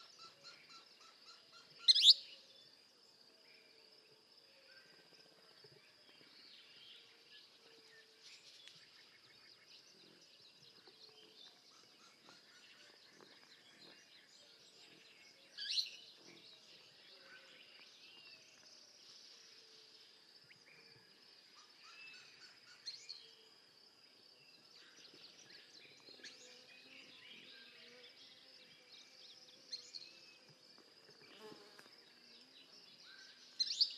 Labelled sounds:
Thick-billed Kingbird (Tyrannus crassirostris)
- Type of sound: call